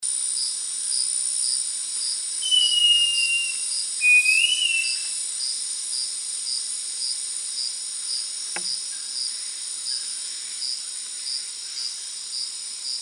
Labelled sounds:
Brown-winged Schiffornis (Schiffornis turdina)
- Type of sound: song
- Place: Cristalino Jungle Lodge, MT, Brazil
- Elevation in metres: 260
- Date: 2000-09-12 16:59